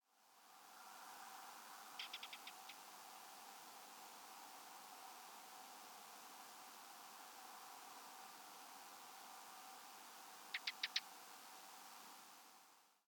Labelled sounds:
Ring Ouzel (Turdus torquatus)
- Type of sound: nocturnal flight call
- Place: Panazol, Haute-Vienne, Nouvelle-Aquitaine, France
- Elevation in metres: 300
- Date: 2021-10-13 05:05